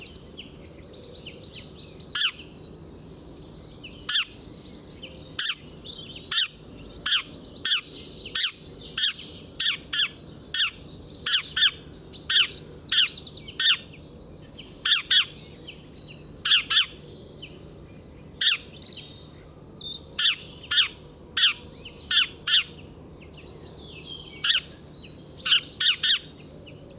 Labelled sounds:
House Sparrow (Passer domesticus)
- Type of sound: call, song
- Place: Ireland (near Cobh), Cork, County Cork, Ireland
- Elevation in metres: 30
- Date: 2021-02-27 09:00